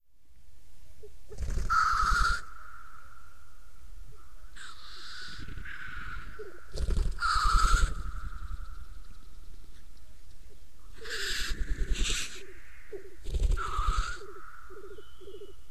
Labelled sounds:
Black Grouse (Lyrurus tetrix)
- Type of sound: song
- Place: Nousiainen, Åbo, Southwest Finland, Finland
- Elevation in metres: 60
- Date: 2019-05-17 22:30